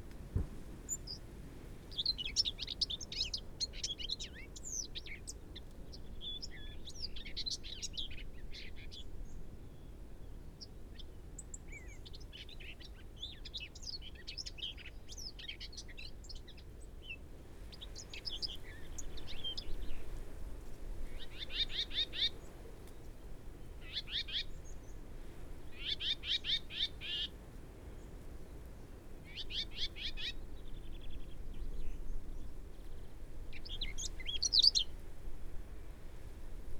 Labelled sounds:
Common Whitethroat (Curruca communis)
- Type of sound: song